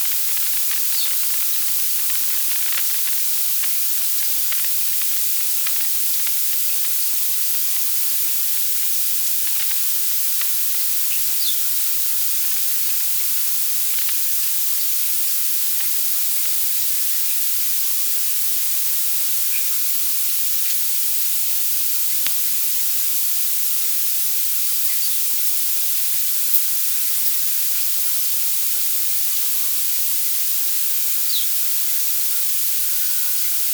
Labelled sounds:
Ortolan Bunting (Emberiza hortulana)
- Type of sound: flight call, nocturnal flight call
- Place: Arnhem, Arnhem, Gelderland, Netherlands
- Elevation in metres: 10
- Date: 2019-08-30 03:17
- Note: 4 calls